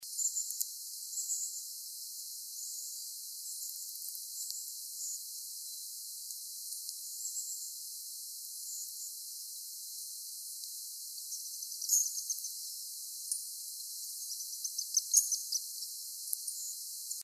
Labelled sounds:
Dusky Crag Martin (Ptyonoprogne concolor)
- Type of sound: call
- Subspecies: concolor
- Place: Rangasamudra, Kodagu, Karnataka, India
- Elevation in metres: 900
- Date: 2014-08-16 12:30
- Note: Was the recording modified significantly? Yes, to remove background human sounds. Habitat: managed forest Behavior: A flock of 18 individuals in flight, circling and making this call